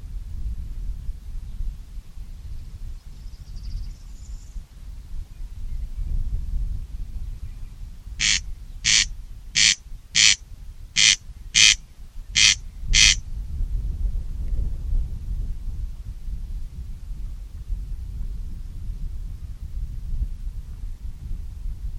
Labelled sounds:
Corn Crake (Crex crex)
- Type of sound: song